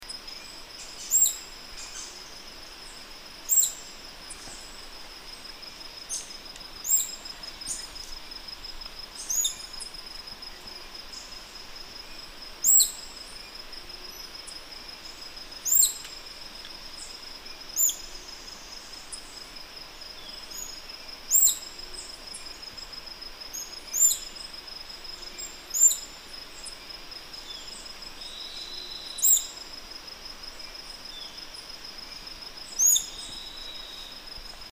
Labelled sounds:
Scarlet-breasted Fruiteater (Pipreola frontalis)
- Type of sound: call
- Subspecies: squamipectus
- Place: Puerto Minero, Zamora-Chinchipe, Ecuador
- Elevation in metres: 1400
- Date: 2012-04-07 08:50